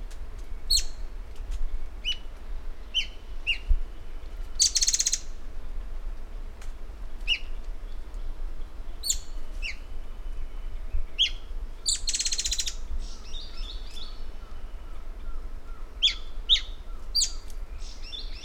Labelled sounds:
Ferruginous Antbird (Drymophila ferruginea)
- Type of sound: call